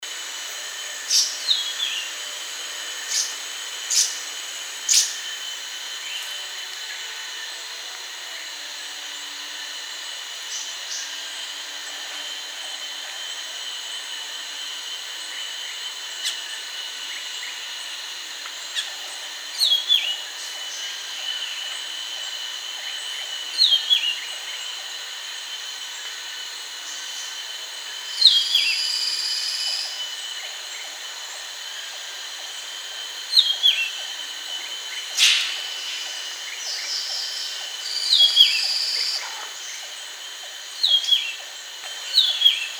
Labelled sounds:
Streaked Bulbul (Ixos malaccensis)
- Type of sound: song
- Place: Kubah National Park, nr Park HQ, Sarawak, Malaysia
- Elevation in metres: 180
- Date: 2014-02-19 17:52